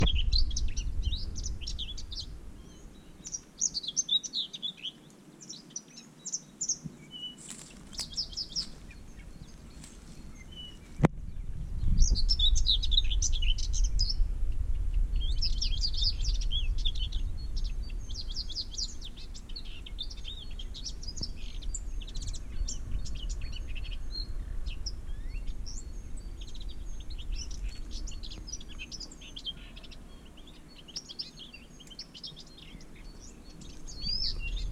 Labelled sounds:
Blyth's Reed Warbler (Acrocephalus dumetorum)
- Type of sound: song
- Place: Riga, Rīgas pilsēta, Riga, Latvia
- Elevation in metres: 0
- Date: 2019-05-22 16:56